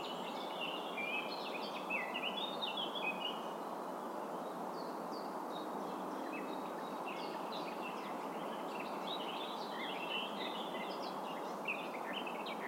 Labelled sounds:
Eurasian Blackcap (Sylvia atricapilla)
- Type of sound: song